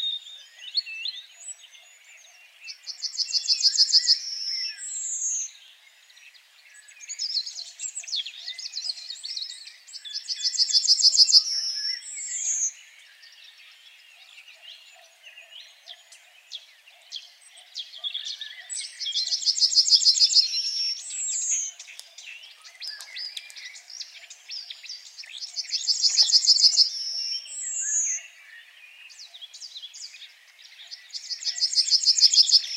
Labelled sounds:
Yellowhammer (Emberiza citrinella)
- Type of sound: song